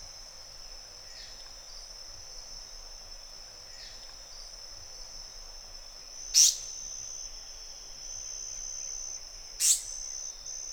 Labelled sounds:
Black-cheeked Gnateater (Conopophaga melanops)
- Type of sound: song
- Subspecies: nigrifrons
- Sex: male
- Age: adult
- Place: Lagoa dos Gatos, Pernambuco, Brazil
- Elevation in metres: 550
- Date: 2023-11-18 05:59